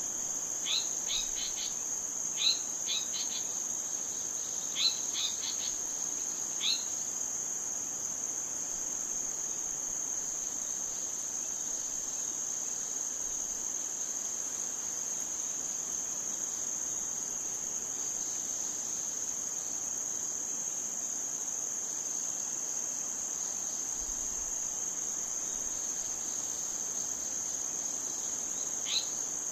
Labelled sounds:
Japanese Paradise Flycatcher (Terpsiphone atrocaudata)